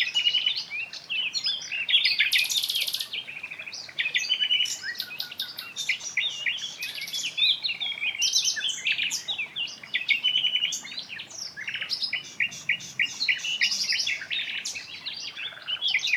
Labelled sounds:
Common Nightingale (Luscinia megarhynchos)
- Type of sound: song